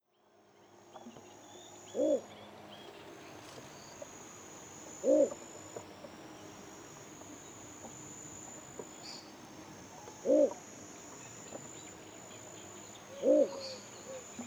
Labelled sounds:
Little Bittern (Ixobrychus minutus)
- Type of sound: song
- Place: Torano, TE, Italy
- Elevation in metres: 190
- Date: 2018-05-18 17:00
- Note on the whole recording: Well hidden into a dense reed bed